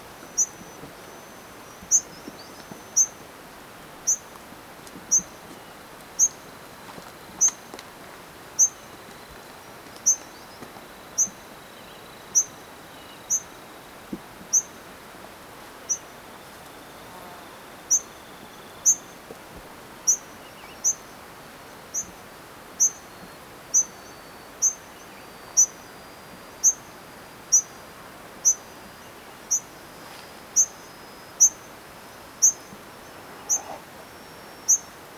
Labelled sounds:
Taiwan Rosefinch (Carpodacus formosanus)
- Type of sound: call
- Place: Mount Sylvia, Taiwan
- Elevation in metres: 3200
- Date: 2020-06-23 15:30